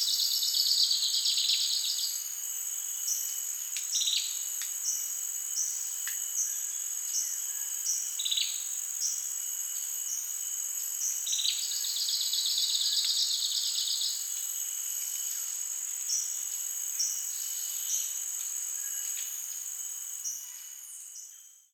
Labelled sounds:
Arctic Warbler (Phylloscopus borealis)
- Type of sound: song